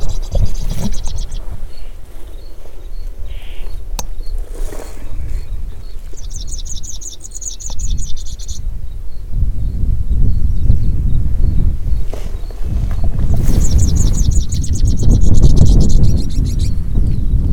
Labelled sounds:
Greater Yellow Finch (Sicalis auriventris)
- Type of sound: song